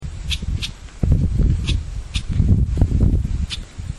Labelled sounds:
Scarlet-headed Blackbird (Amblyramphus holosericeus)
- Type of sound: call
- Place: Banhado do Maçarico region, Rio Grande, Rio Grande do Sul, Brazil
- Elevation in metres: 3
- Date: 2012-05-16 11:00
- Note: In marsh in grassland-wetland mosaic